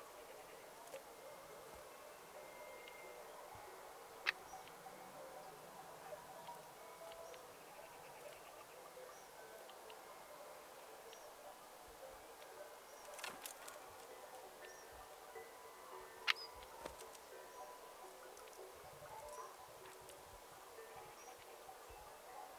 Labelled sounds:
Bluethroat (Luscinia svecica)